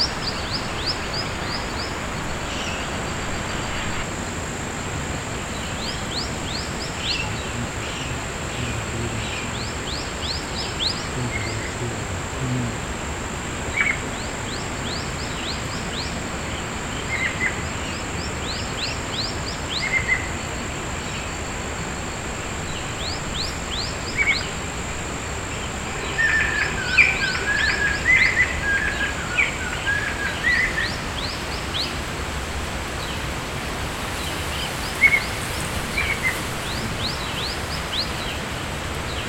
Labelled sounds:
Lesser Necklaced Laughingthrush (Garrulax monileger)
- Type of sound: song